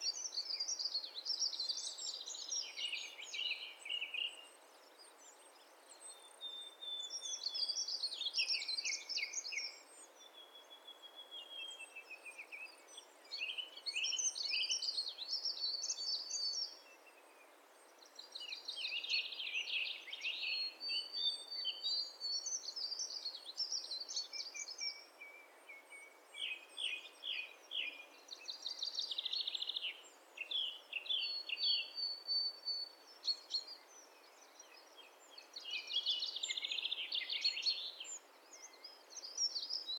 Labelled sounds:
Willow Tit (Poecile montanus)
- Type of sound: song